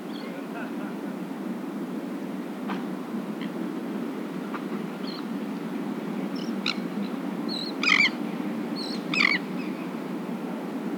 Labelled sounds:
Elegant Tern (Thalasseus elegans)
- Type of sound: call